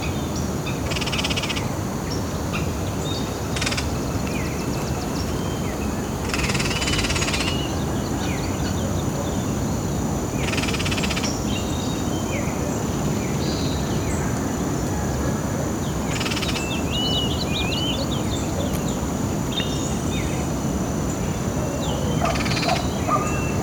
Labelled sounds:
Streak-backed Oriole (Icterus pustulatus)
- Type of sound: song
- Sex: male
- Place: Parque Estatal Cerro Punhuato, Mexico
- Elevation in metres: 2200
- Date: 2012-06-12 10:30